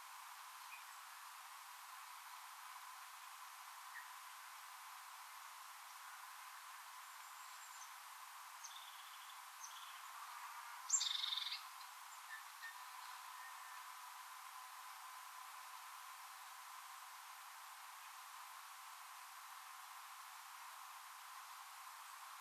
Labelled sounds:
Eurasian Blue Tit (Cyanistes caeruleus)
- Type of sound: alarm